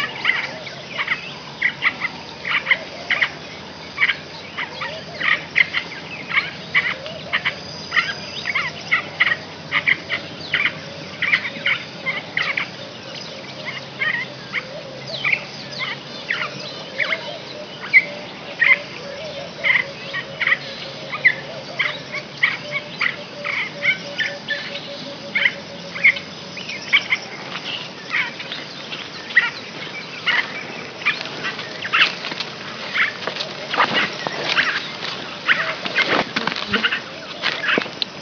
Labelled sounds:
Basra Reed Warbler (Acrocephalus griseldis)
- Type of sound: song